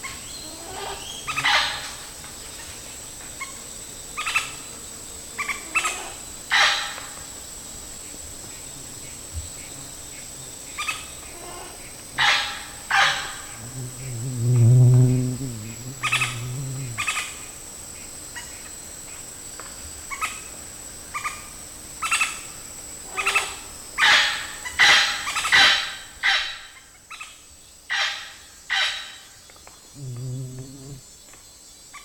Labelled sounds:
Crimson-crested Woodpecker (Campephilus melanoleucos)